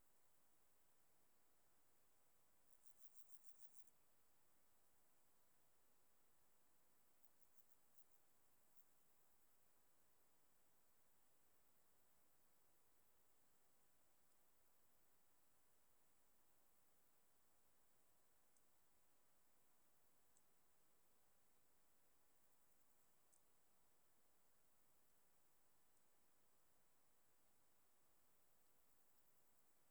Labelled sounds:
Uhagon's Grasshopper (Omocestus uhagonii)
- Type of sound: calling song
- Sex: male
- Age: adult
- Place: (Madrid) Alto de Navocerrada, 12 july 2019 loc 2, Spain
- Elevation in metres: 2150
- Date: 2019-07-12 14:36